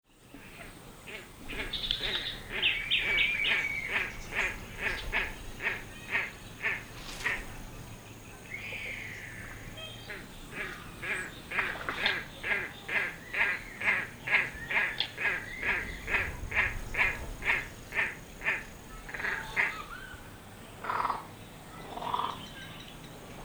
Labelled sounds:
Great Crested Grebe (Podiceps cristatus)
- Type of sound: call
- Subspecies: australis
- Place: Wallerawang, Lithgow City Council, New South Wales, Australia
- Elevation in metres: 850
- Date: 2016-01-24 14:00